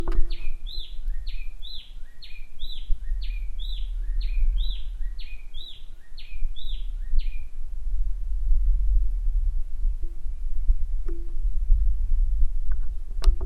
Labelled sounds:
Grey-breasted Wood Wren (Henicorhina leucophrys)
- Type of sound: song
- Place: Santa Rosa de Osos, Antioquia, Colombia
- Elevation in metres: 2700
- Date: 2016-04-14 08:00
- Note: Same individual of the recording XC330082 . Recording distance was 7 meters